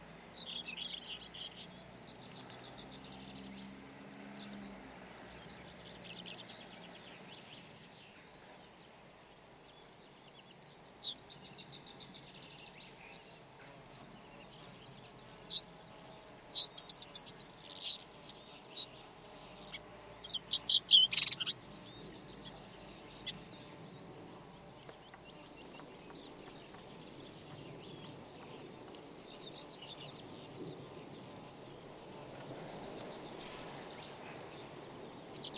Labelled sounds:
Red-backed Shrike (Lanius collurio)